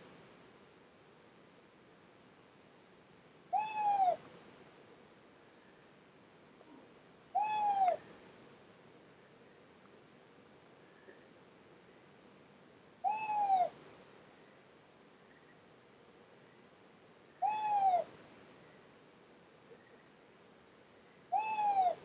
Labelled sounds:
Japanese Scops Owl (Otus semitorques)
- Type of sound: call